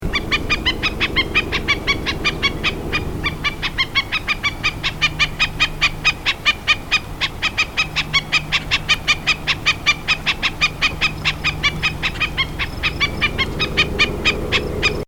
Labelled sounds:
Black-necked Stilt (Himantopus mexicanus)
- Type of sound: call
- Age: adult
- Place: Bear River Migratory Bird Refuge (near Brigham City), Box Elder County, Utah, United States
- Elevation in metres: 1300
- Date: 2016-07-11 17:30
- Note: Recorded with Zoom H2N in .wav format; normalized and converted to mp3